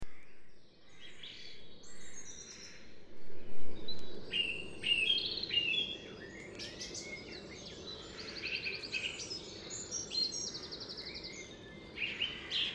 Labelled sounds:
Song Thrush (Turdus philomelos)
- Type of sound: song
- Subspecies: clarkei
- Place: London Borough of Haringey (near London), Greater London, England, United Kingdom
- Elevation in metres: 80
- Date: 2019-02-23 06:30